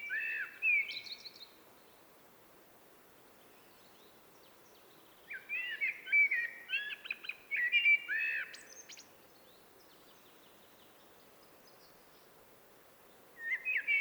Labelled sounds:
Common Blackbird (Turdus merula)
- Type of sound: song